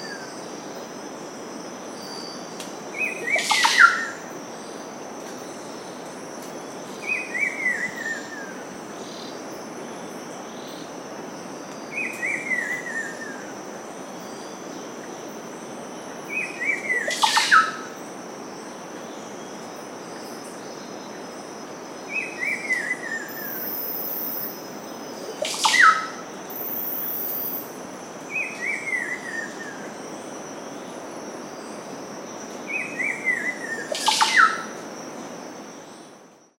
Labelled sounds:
Russet-backed Oropendola (Psarocolius angustifrons)
- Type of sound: song